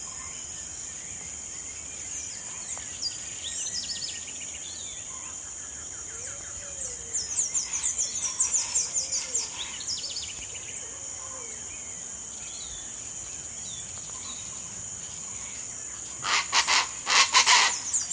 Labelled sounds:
Plain Chachalaca (Ortalis vetula)
- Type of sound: call